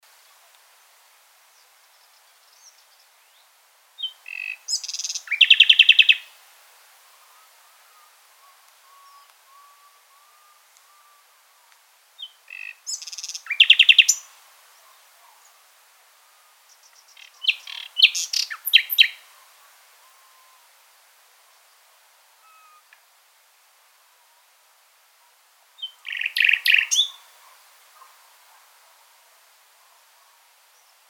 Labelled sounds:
Common Nightingale (Luscinia megarhynchos)
- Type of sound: song
- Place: Metropolitana de Almería (near Almería), Almería, Andalucía, Spain
- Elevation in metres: 0
- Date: 2013-05-30 21:00